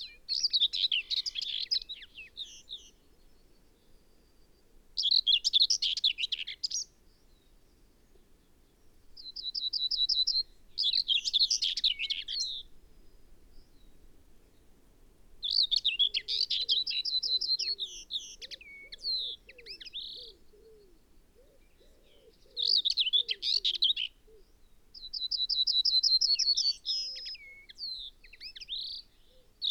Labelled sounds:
Common Whitethroat (Curruca communis)
- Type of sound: song